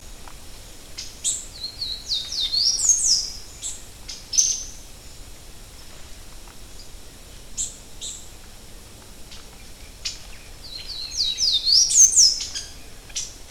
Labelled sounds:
Golden-crowned Warbler (Basileuterus culicivorus)
- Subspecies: azarae